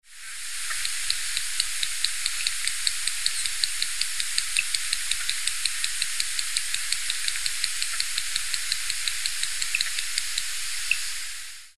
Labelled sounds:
Eared Pygmy Tyrant (Myiornis auricularis)
- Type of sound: call
- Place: PP Cruce Caballero, Misiones, Argentina
- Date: 1989-12-14